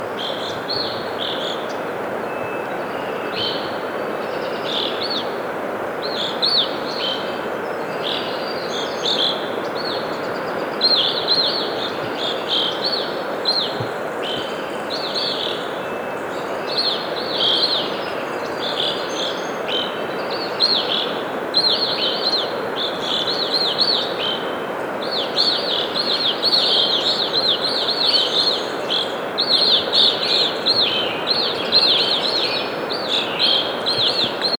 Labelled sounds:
Evening Grosbeak (Hesperiphona vespertina)
- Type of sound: song
- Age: adult
- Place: Blue Canyon, Placer County, California, United States
- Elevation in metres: 1500
- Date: 2022-04-27 09:00
- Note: Thick conifer forest. Singing from the upper canopy. Low pass filter (250Hz) applied